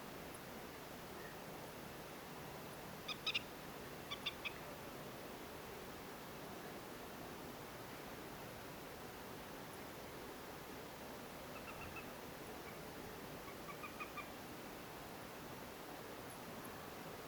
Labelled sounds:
Common Moorhen (Gallinula chloropus)
- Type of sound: nocturnal flight call
- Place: Valencia city, Comunidad Valenciana, Spain
- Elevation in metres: 10
- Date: 2020-05-03 00:53